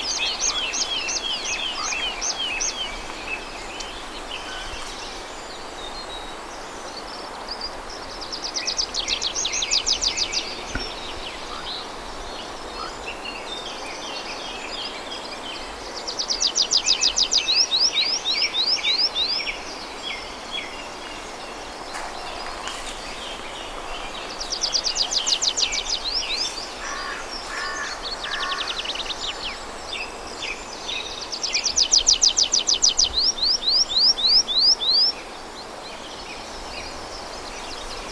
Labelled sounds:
Tree Pipit (Anthus trivialis)
- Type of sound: song